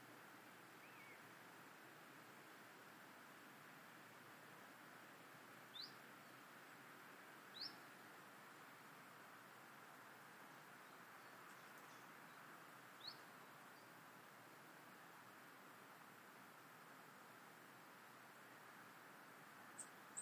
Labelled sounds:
Common Chiffchaff (Phylloscopus collybita)